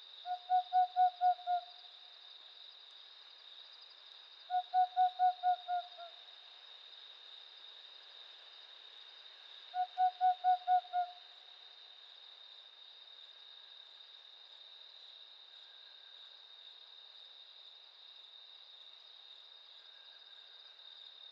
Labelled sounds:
Whiskered Screech Owl (Megascops trichopsis)
- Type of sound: song